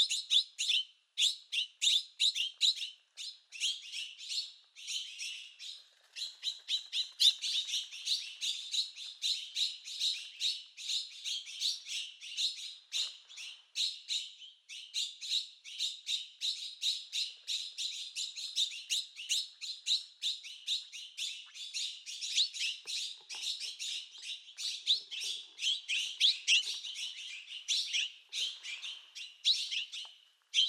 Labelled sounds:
Mexican Jay (Aphelocoma wollweberi)
- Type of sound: call